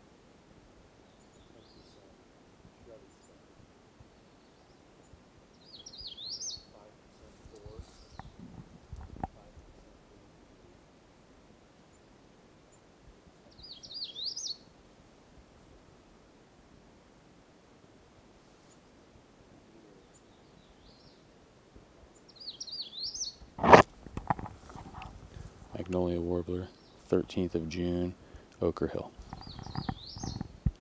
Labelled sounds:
Magnolia Warbler (Setophaga magnolia)
- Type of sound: song